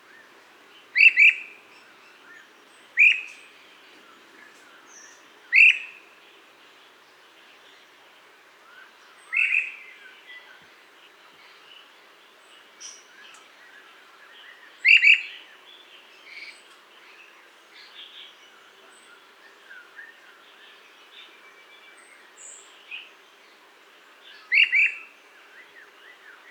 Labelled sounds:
Greater Necklaced Laughingthrush (Pterorhinus pectoralis)
- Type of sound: call
- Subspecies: picticollis
- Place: Pak Sha O, Sai Kung District, New Territories, Hong Kong, China
- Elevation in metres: 70
- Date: 2021-11-25 07:30
- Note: Evergreen broadleaf secondary woodland. Normalised, 8dB NR, 12dB HP 500hz